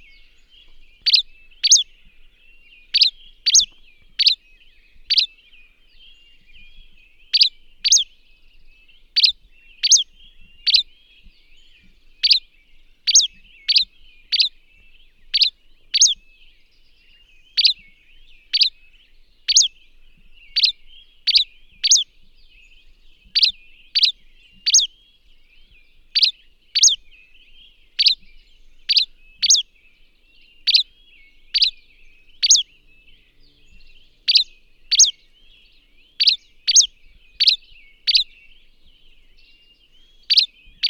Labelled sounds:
Buff-breasted Flycatcher (Empidonax fulvifrons)
- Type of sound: dawn song